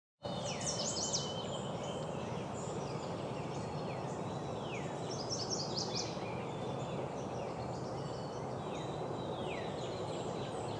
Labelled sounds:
American Yellow Warbler (Setophaga aestiva)
- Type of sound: song
- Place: Southaven, DeSoto County, Mississippi, United States
- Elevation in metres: 100
- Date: 2015-04-22 08:00
- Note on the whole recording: Heard singing. Located after recording